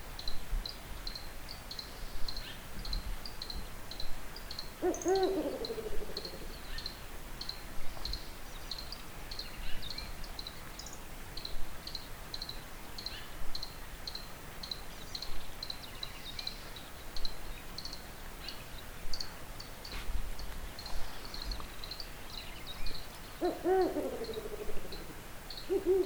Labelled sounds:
Lesser Horned Owl (Bubo magellanicus)
- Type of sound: song